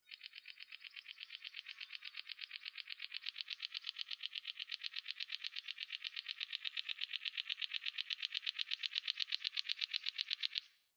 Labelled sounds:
Brown Bush Warbler (Locustella luteoventris)
- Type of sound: song
- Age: adult
- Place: Taizishan, Linxia, Gansu, China
- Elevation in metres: 2600
- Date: 2023-07-06 08:30